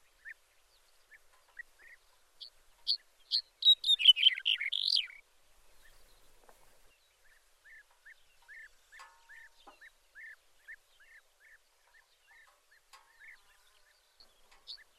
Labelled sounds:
Black-headed Bunting (Emberiza melanocephala)
- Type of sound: song